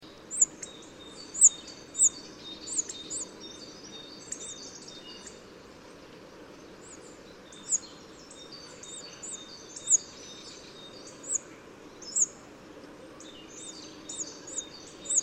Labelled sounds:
Hawfinch (Coccothraustes coccothraustes)
- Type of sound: call, song
- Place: Abrera, El Baix Llobregat, Catalunya, Spain
- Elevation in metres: 100
- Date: 2021-03-06 09:30